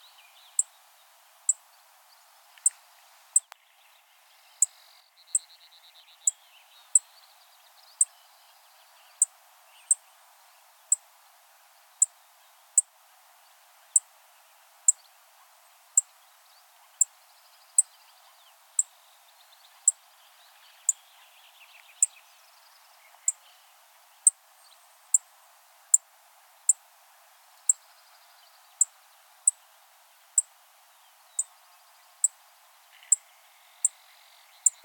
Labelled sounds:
Vesper Sparrow (Pooecetes gramineus)
- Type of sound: call